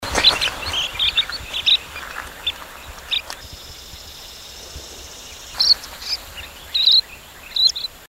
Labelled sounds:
Least Sandpiper (Calidris minutilla)
- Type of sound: call
- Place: Rankin Bottoms, White Pine, Tennessee, United States
- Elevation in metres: 300
- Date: 2012-09-04 12:30
- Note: Calls from a group of 20 + on a rocky roadbed at the waters edge